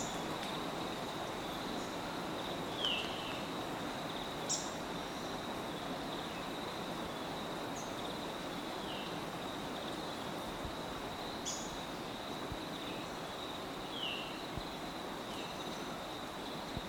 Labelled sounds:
Giant Sunbird (Dreptes thomensis)
- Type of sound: song